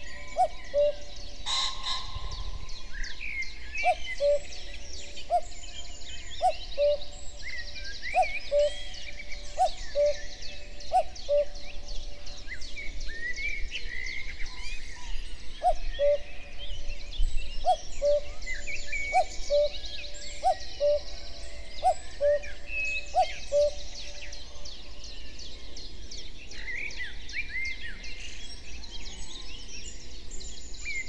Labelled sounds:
Common Cuckoo (Cuculus canorus)
- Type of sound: song